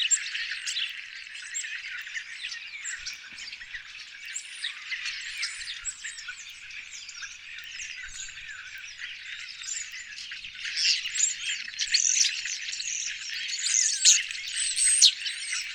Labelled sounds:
Common Starling (Sturnus vulgaris)